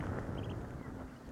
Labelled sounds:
Snow Bunting (Plectrophenax nivalis)
- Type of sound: flight call
- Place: Courtils, Manche, Normandie, France
- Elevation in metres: 10
- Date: 2022-02-08 12:00